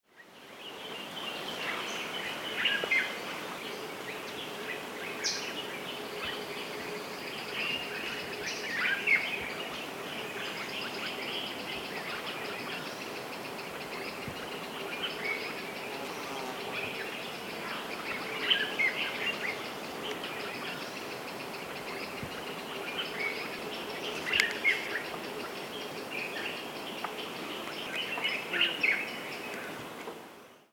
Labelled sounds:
Slender-billed Greenbul (Stelgidillas gracilirostris)
- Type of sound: song
- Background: Pycnonotus tricolor (soft chattering)
- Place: Gwassi Hills, Kenya
- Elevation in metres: 2200
- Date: 2015-10-29 10:50
- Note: id not 100%